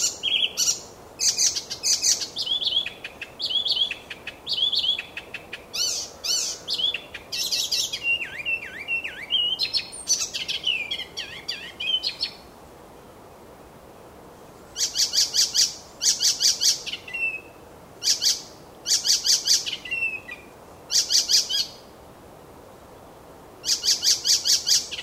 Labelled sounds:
Icterine Warbler (Hippolais icterina)
- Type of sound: song